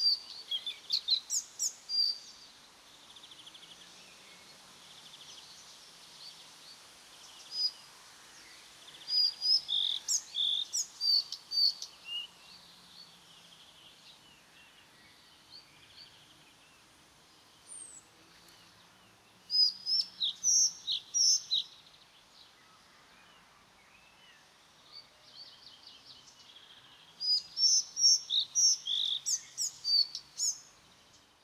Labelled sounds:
Collared Flycatcher (Ficedula albicollis)